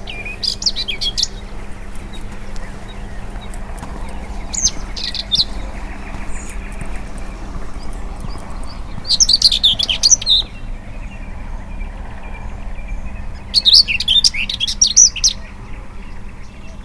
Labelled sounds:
Common Whitethroat (Curruca communis)
- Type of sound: song